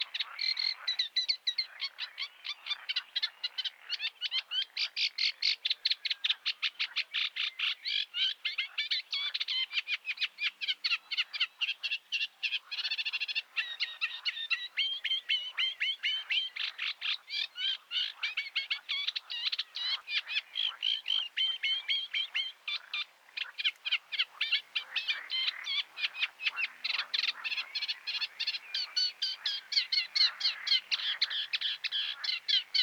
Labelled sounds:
Eurasian Reed Warbler (Acrocephalus scirpaceus)
- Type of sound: song
- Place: Somain, Nord, Nord-Pas-de-Calais, France
- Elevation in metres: 20
- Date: 2015-06-28 16:00